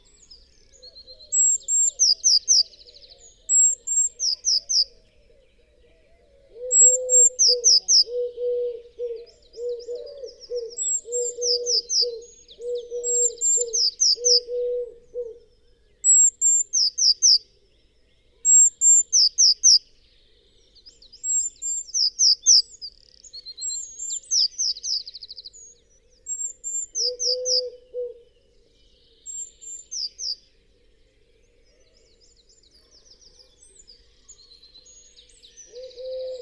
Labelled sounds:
Eurasian Blue Tit (Cyanistes caeruleus)
- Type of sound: song
- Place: Ryedale District (near Helperthorpe), North Yorkshire, England, United Kingdom
- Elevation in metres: 80
- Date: 2015-05-01 05:05